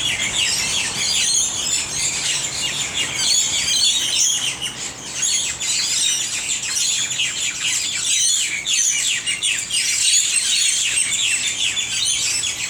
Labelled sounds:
Common Myna (Acridotheres tristis)